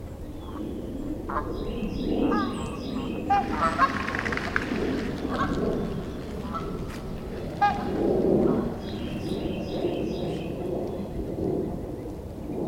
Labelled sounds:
Trumpeter Swan (Cygnus buccinator)
- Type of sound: call
- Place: Assunpink Wildlife Management Area, Monmouth County, New Jersey, United States
- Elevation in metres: 30
- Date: 2020-01-31 10:00
- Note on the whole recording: Small Pond, regular winter visitors